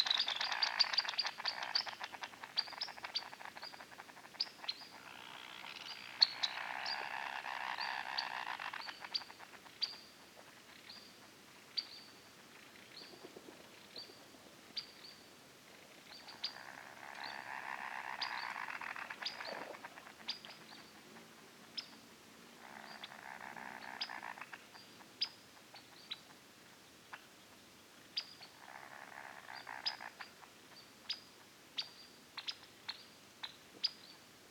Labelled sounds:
Black-fronted Dotterel (Elseyornis melanops)
- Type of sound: call